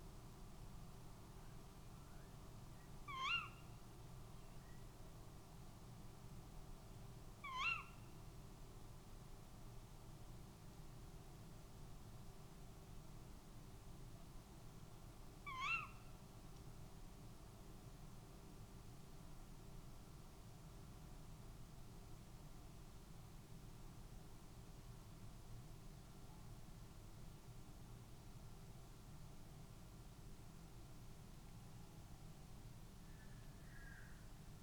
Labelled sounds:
Tawny Owl (Strix aluco)